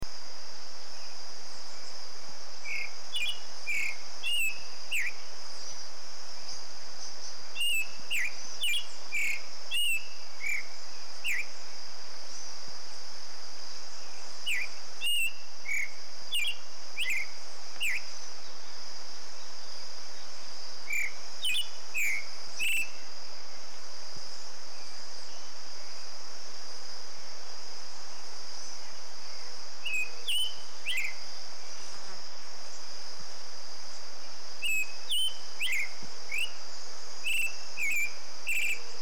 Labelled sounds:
Creamy-bellied Thrush (Turdus amaurochalinus)
- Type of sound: song
- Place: Reserva Ecológica de Guapiaçu, RJ, Brazil
- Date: 2006-10-10 10:00